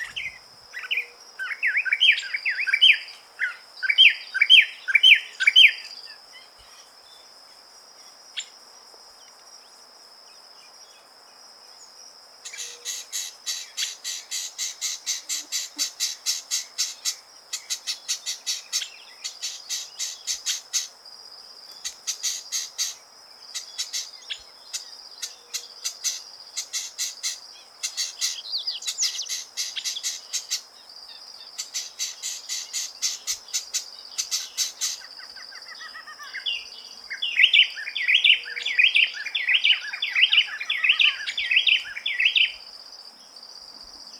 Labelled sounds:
Buff-breasted Wren (Cantorchilus leucotis)